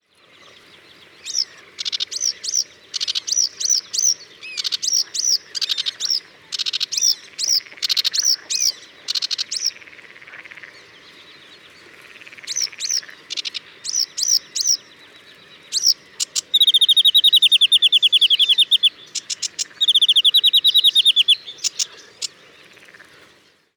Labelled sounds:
Sedge Warbler (Acrocephalus schoenobaenus)
- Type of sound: song
- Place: Zvejsola, Nagļu pagasts, Latvia
- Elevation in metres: 90
- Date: 2007-05-30 06:12